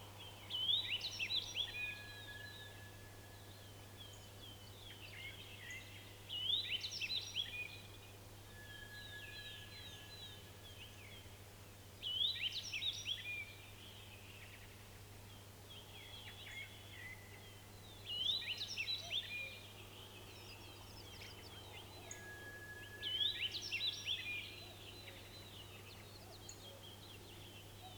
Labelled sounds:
Rustic Bunting (Emberiza rustica)
- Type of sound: song